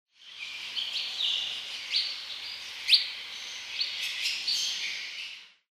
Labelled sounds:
Cave Swallow (Petrochelidon fulva)
- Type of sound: flight call
- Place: SW 216th Street by SR 821, Cutler Ridge, Miami-Dade County, Florida, United States
- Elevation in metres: 0
- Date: 2014-05-24 07:33
- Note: dozens flying and in nests, under low bridge over canal